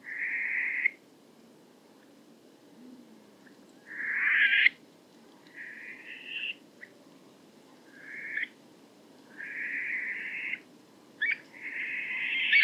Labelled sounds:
Eurasian Stone-curlew (Burhinus oedicnemus)